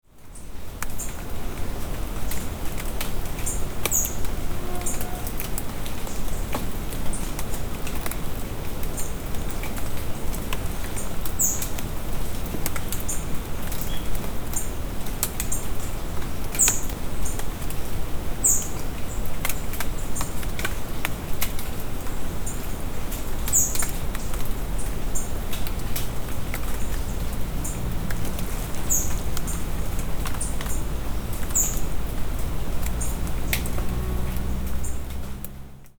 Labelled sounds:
Rusty-winged Barbtail (Premnornis guttuliger)
- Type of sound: flight call
- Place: Reserva Natural Municipal Connye, Colombia
- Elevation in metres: 2200
- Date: 2021-12-22 14:30